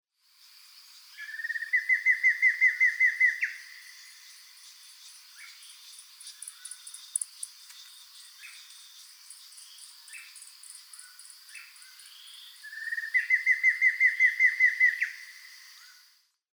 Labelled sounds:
Giant Antshrike (Batara cinerea)
- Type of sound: song
- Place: Reserva Guainumbi, São Luiz do Paraitinga, São Paulo, Brazil
- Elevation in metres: 1000
- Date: 2011-01-03 08:00